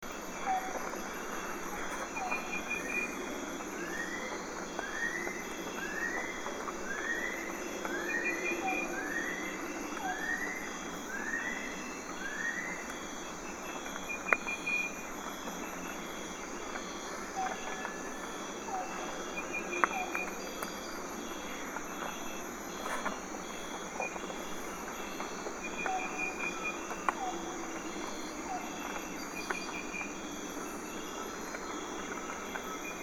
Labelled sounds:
Amazonian Antpitta (Hylopezus berlepschi)
- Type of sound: song
- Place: Purus River, Boca do Acre, State of Amazonas, Brazil
- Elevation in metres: 150
- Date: 2016-05-21 06:00
- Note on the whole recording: FCF01699 - Fonoteca Casa da Floresta